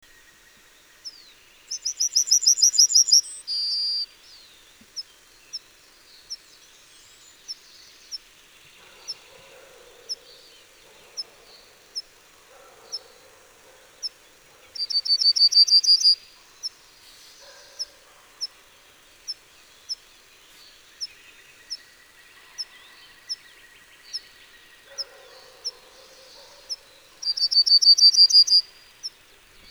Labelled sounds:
Yellowhammer (Emberiza citrinella)
- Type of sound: song
- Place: Turochakskiy rayon, Altay Republits, Russian Federation
- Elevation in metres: 550
- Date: 2010-06-14 06:00